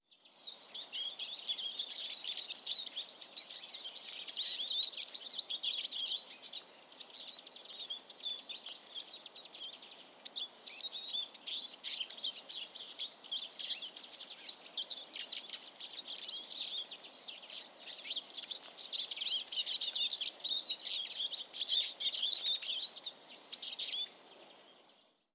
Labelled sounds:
Eurasian Siskin (Spinus spinus)
- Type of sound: call, song
- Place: Baggböle, Umeå, Västerbottens län, Sweden
- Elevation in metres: 10
- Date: 2020-02-12 13:00
- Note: A flock of c. 200 birds